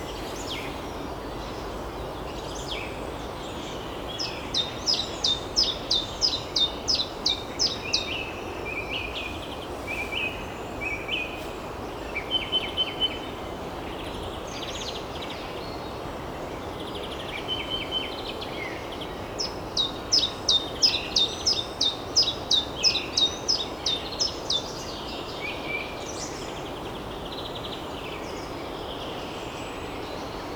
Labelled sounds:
Common Chiffchaff (Phylloscopus collybita)
- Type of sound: song